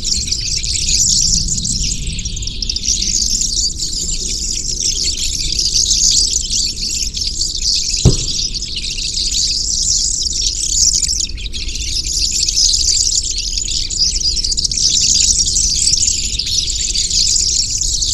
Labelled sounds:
Corn Bunting (Emberiza calandra)